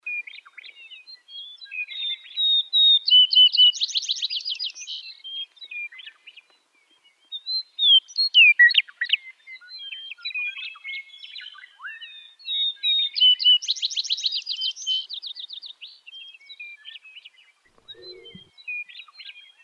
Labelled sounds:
Vesper Sparrow (Pooecetes gramineus)
- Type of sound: song
- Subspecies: confinis
- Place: Grasslands National Park of Canada (near Val Marie), Division No. 4, Saskatchewan, Canada
- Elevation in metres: 800
- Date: 2014-06-06 21:32
- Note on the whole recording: messy, moderate filtering and some clicks removed, but some lovely songs